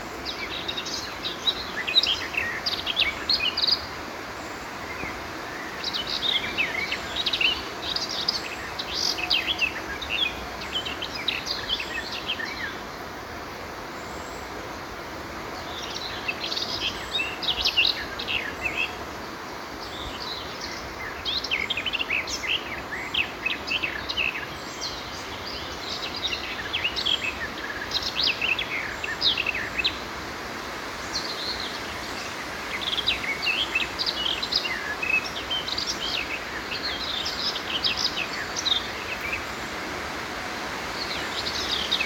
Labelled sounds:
Garden Warbler (Sylvia borin)
- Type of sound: song
- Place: Bourgoyen Ossemeersen, Gent, Belgium
- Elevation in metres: 0
- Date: 2020-06-29 8:45